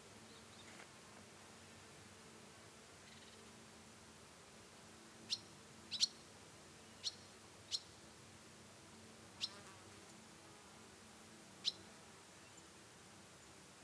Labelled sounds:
Barn Swallow (Hirundo rustica)